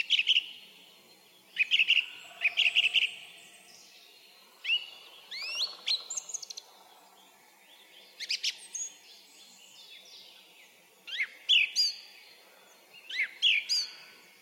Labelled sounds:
Song Thrush (Turdus philomelos)
- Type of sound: call